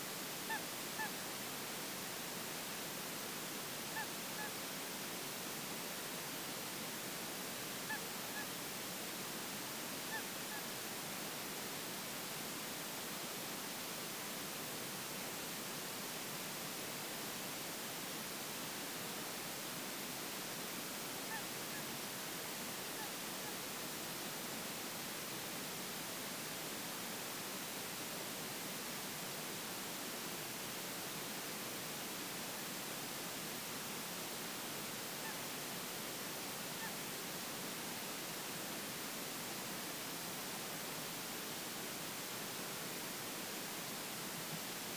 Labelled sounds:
Eurasian Coot (Fulica atra)
- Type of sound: nocturnal flight call